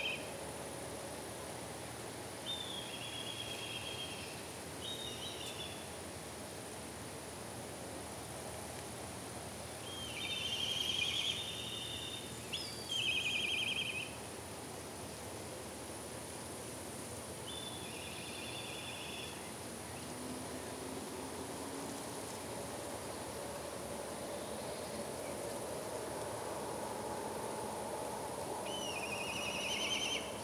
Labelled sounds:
Black Kite (Milvus migrans)
- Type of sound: call